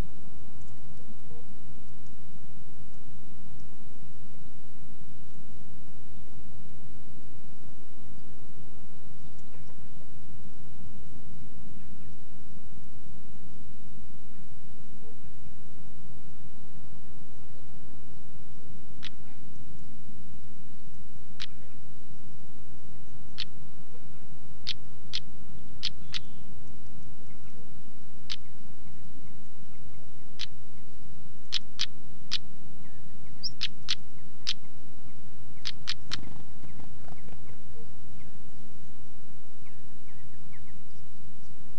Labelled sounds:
European Stonechat (Saxicola rubicola)
- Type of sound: call